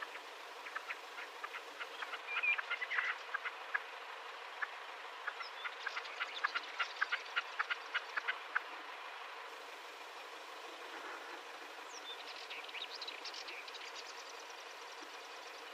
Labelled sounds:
Red-legged Partridge (Alectoris rufa)
- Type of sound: song